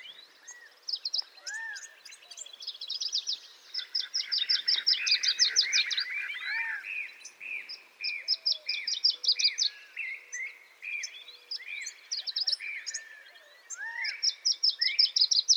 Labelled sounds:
Lucy's Warbler (Leiothlypis luciae)